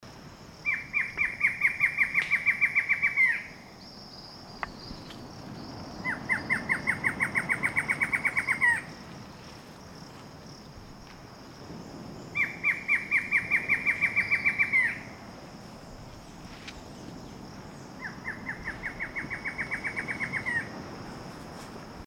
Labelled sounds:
Black-hooded Antshrike (Thamnophilus bridgesi)
- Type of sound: call
- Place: Morrillo, Azuero, Panama
- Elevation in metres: 1
- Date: 2011-06-22
- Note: In mangroves. Male and female calling. Surf noise